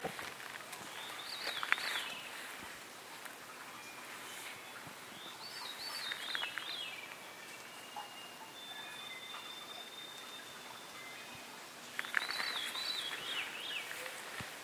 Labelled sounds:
Veery (Catharus fuscescens)
- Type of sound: song
- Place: Otonabee-South Monaghan (near Peterborough), Peterborough County, Ontario, Canada
- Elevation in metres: 200
- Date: 2015-07-01 07:00
- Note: Singing from wet area beside Thorn Rd. Think there is a Wood Thrush singing in background...on recording it kind of sounds like a Hermit Thrush but I think it was actually a Wood Thrush